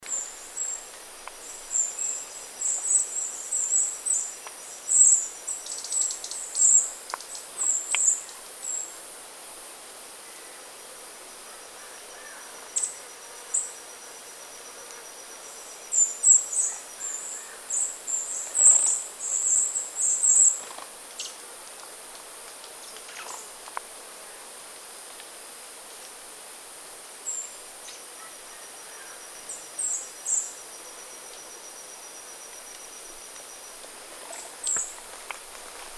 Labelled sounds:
Red-breasted Pygmy Parrot (Micropsitta bruijnii)
- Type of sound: call
- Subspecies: rosea
- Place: Chupukama Ridge Guadalcanal 1470m, Solomon Islands
- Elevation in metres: 1320
- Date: 2015-09-15 11:22